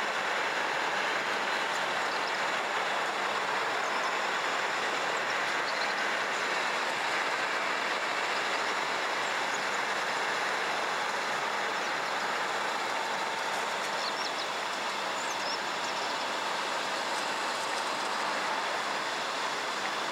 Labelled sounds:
Black Redstart (Phoenicurus ochruros)
- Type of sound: subsong